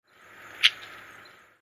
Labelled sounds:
Western Bowerbird (Chlamydera guttata)
- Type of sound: call
- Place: Milyering, Cape Range National Park, Exmouth, Australia
- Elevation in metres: 1
- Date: 2012-05-19 16:36
- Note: Alarm (or flight) calls of flushed birds.Recording equipment: Telinga Pro 7 Stereo Dat mic, sound devices 702